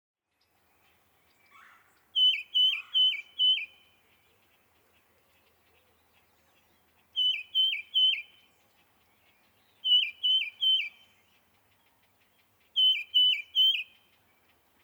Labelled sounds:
Tufted Titmouse (Baeolophus bicolor)
- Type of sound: call, song
- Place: Seminole Ranch by Orlando Wetlands, Christmas, Florida, United States
- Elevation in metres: 10
- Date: 2014-03-15 07:53
- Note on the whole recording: oak trees, flew to another tree towards the end and sang more